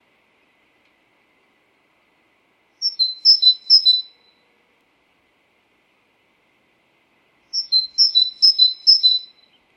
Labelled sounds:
Great Tit (Parus major)
- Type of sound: song
- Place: Levanger, Nord-Trøndelag, Norway
- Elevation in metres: 60
- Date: 2015-03-18 12:30